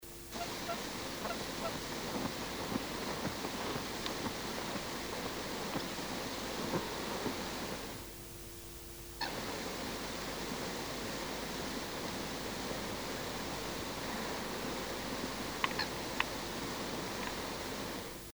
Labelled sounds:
White-winged Coot (Fulica leucoptera)
- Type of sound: call
- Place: Argentina Santa Cruz: meseta between Lago Cardiel and Lago Stroebel, Argentina
- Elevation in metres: 935
- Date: 1984-02-14